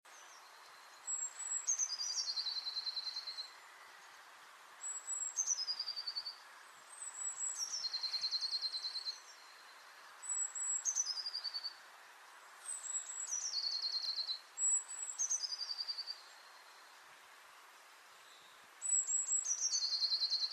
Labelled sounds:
Eurasian Blue Tit (Cyanistes caeruleus)
- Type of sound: song
- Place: Königstuhl Heidelberg, Germany
- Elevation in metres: 200
- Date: 2019-02-22 17:27